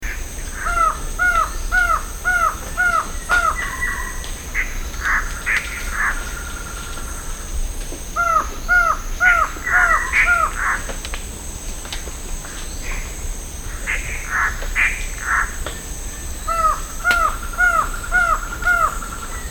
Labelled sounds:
White-shouldered Antshrike (Thamnophilus aethiops)
- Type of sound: song
- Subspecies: punctuliger
- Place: José Miguel de Velasco, Santa Cruz Department, Bolivia
- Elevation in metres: 170
- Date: 2017-04-06 10:00